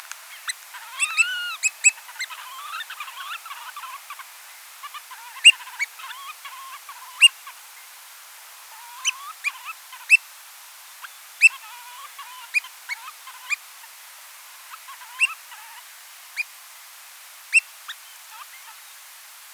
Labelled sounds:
American Oystercatcher (Haematopus palliatus)
- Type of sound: alarm call, call
- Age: adult
- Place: Topolobampo, Ahome, Sinaloa, Mexico
- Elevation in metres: 40
- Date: 2020-04-08 07:00